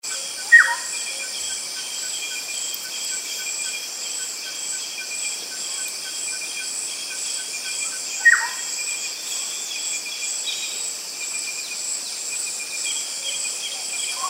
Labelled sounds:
Black-winged Oriole (Oriolus nigripennis)
- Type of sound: call, song
- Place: Bobiri Butterfly Reserve, Ghana
- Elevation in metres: 300
- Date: 2010-03-09
- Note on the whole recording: One of two birds singing here